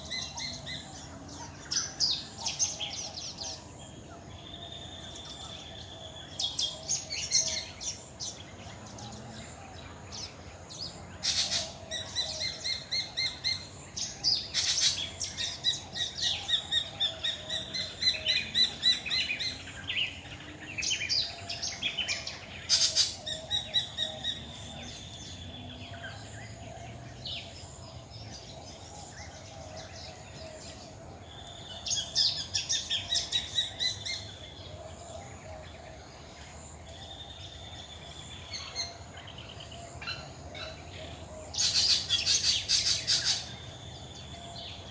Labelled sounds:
Spangled Drongo (Dicrurus bracteatus)
- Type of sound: song